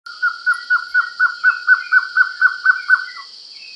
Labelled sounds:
Blue-crowned Trogon (Trogon curucui)
- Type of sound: song
- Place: Pouso Alegre, Poconé, Mato Grosso, Brazil
- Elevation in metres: 120
- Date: 2017-10-16 12:00